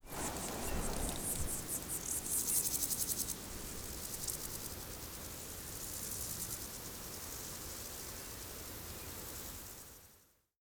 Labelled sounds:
Macpherson's Striped Bush-cricket (Odontura macphersoni)
- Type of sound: calling song
- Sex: male
- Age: adult
- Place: Monton de Trigo, Segovia, Castilla y León, Spain
- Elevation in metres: 2000
- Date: 2017-07-14 18:15
- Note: ID by Baudewijn Odé, thanks! Ultrasonic sound (between 23kHz and 40kHz), emitted a little bit less than twice per second. High-pass filtered. m10 + stereo clippy em172